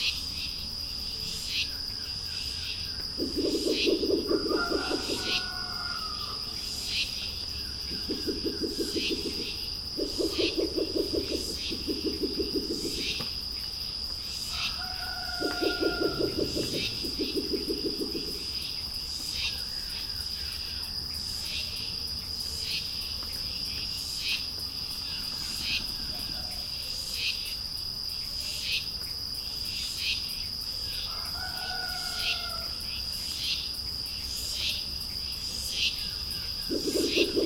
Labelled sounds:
Spectacled Owl (Pulsatrix perspicillata)
- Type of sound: song